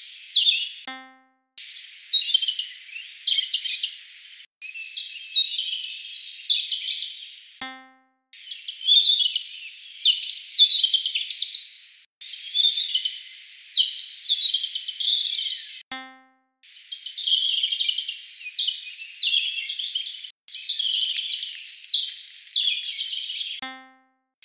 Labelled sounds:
European Robin (Erithacus rubecula)
- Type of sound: song